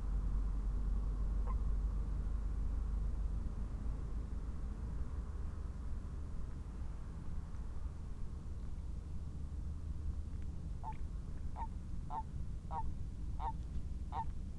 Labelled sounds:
Common Toad (Bufo bufo)
- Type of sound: advertisement call